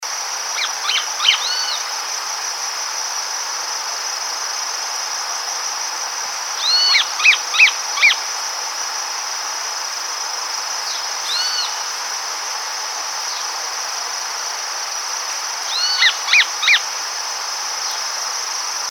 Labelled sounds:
Orange-breasted Thornbird (Phacellodomus ferrugineigula)
- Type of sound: call
- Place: Parque Estadual Intervales, SP, Brazil
- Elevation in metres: 850
- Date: 2005-06-03 16:00